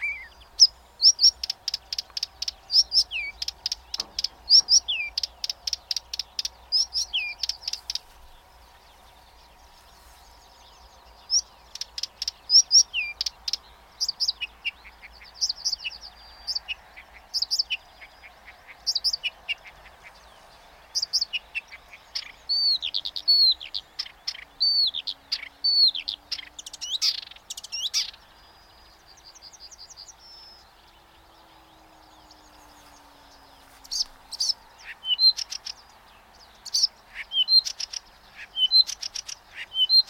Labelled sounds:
Blyth's Reed Warbler (Acrocephalus dumetorum)
- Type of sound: song